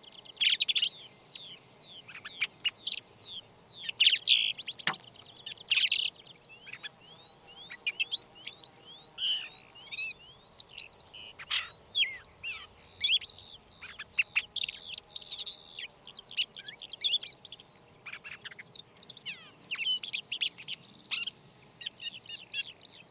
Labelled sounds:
Red-backed Shrike (Lanius collurio)